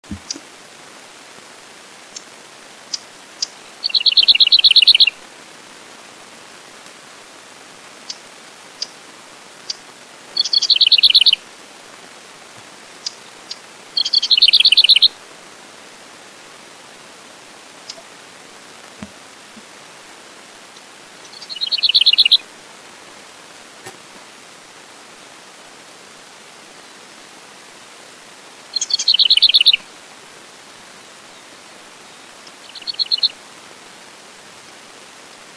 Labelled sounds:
Lesser Whitethroat (Curruca curruca)
- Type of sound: song
- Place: Gmina Siechnice (near Sulęcin), wrocławski, Województwo dolnośląskie, Poland
- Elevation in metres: 120
- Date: 2016-05-02 11:00
- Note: Song recorded during recording Whitethroat (Sylvia communis) for research. Habitat - willow and hawthorn shrubs in the outskirts of Wrocław, Poland. The noise was reduced and the recording was originally a wav file